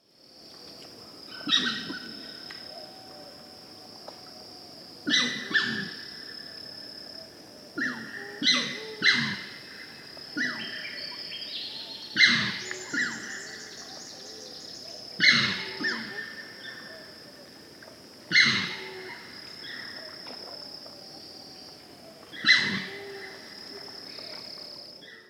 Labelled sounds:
Australasian Swamphen (Porphyrio melanotus)
- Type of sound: call
- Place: Dunn's Swamp, near Rylstone, NSW, Australia
- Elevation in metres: 650
- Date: 2014-11-04 04:30